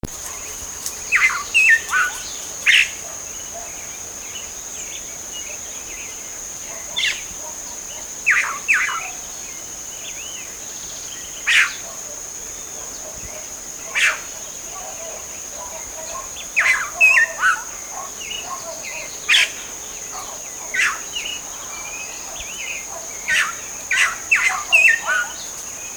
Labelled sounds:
Red-rumped Cacique (Cacicus haemorrhous)
- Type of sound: call, song
- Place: Campo Mourão, Paraná, Brazil
- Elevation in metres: 650
- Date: 2015-10-20 07:00